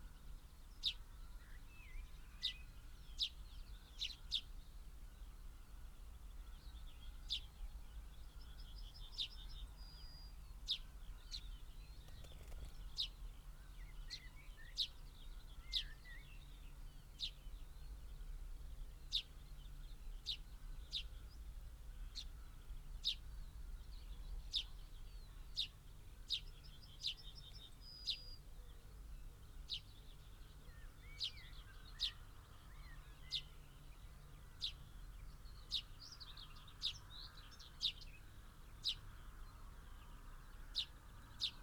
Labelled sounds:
Common Whitethroat (Curruca communis)
- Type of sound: song